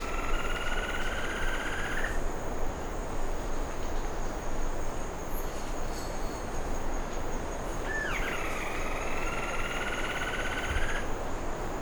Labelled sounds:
Kofiau Paradise Kingfisher (Tanysiptera ellioti)
- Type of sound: song
- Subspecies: ellioti
- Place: Kofiau, Indonesia
- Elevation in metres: 40
- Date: 2017-03-15